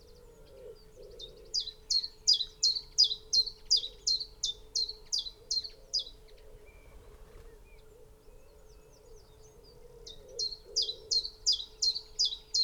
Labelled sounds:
Common Chiffchaff (Phylloscopus collybita)
- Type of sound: song